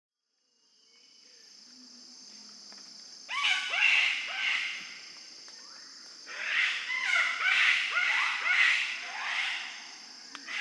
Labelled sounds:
Sulphur-crested Cockatoo (Cacatua galerita)
- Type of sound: call
- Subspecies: triton
- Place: near Malagufuk, Klasow Valley, Sorong, Papua Barat, Indonesia
- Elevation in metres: 100
- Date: 2019-08-20 07:30